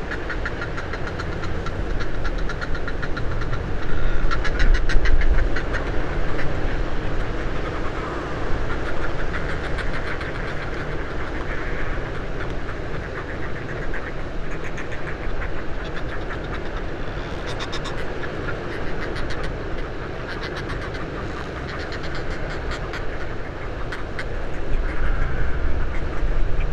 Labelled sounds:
Northern Fulmar (Fulmarus glacialis)
- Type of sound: call